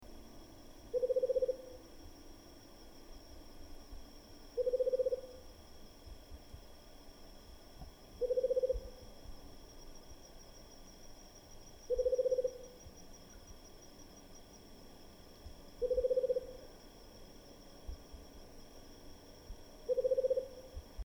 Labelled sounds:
Rufous-capped Motmot (Baryphthengus ruficapillus)
- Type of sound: song
- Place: Monte Alegre, Telêmaco Borba, Paraná, Brazil
- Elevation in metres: 850
- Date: 2012-07-30 07:00
- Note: FNJV 29622 - Casa da Floresta